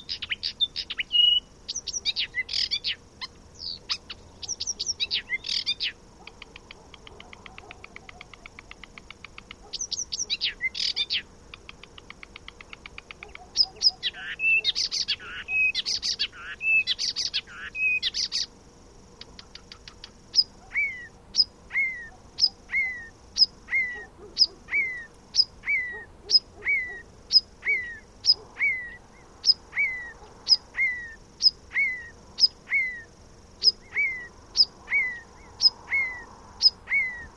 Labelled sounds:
Blyth's Reed Warbler (Acrocephalus dumetorum)
- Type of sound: song